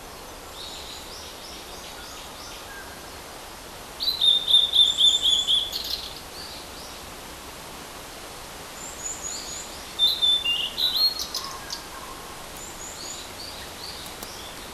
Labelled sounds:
Blue-and-white Flycatcher (Cyanoptila cyanomelana)
- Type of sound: song